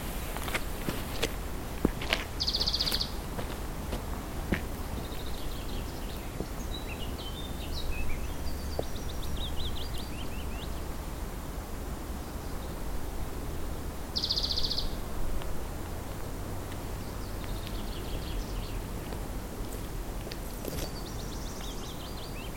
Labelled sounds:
Eastern Bonelli's Warbler (Phylloscopus orientalis)
- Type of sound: song
- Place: Huvudskär, Haninge Municipality, Stockholms län, Sweden
- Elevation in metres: 10
- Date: 2017-05-27 08:30
- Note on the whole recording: There is no filtering or cuts within the file. The bird where seen during the act of singing. Few details where observed. It jumped around in the crown of birches mostly catching insects the way warblers often do. It was rather even brown with no distinct pattern. It was slender with a needle bill. The size was not obviously differing from other Phylloscopus.The environment reminds a lot of high mountain Nordic landscape close to the limit for trees. Besides the open rock areas there are lots of crumbled low birches and willow shrub taking shelter from strong wind in small canyons